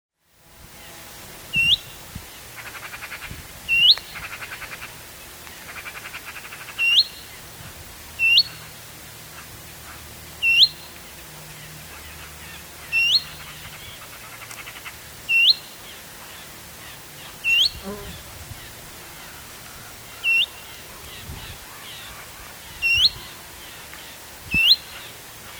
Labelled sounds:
Willow Warbler (Phylloscopus trochilus)
- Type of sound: call
- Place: Baltosios Vokės seniūnija (near Pakrempė), Šalčininkų rajono savivaldybė, Vilniaus apskritis, Lithuania
- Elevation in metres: 130
- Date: 2018-07-04 17:14
- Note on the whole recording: Adult carrying food for the juv